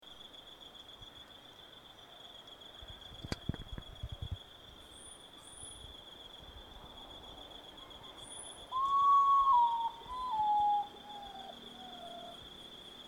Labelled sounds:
Common Potoo (Nyctibius griseus)
- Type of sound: song
- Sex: male
- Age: adult
- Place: Foz do Iguaçu, Foz do Iguaçu, Paraná, Brazil
- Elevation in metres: 180
- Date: 2020-09-20 05:50